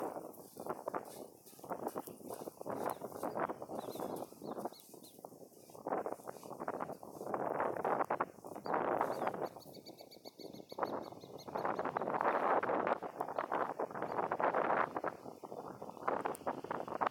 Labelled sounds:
Common Miner (Geositta cunicularia)
- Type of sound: flight call
- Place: Maullín (near Carelmapu), Llanquihue, Los Lagos, Chile
- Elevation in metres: 0
- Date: 2020-02-22 17:50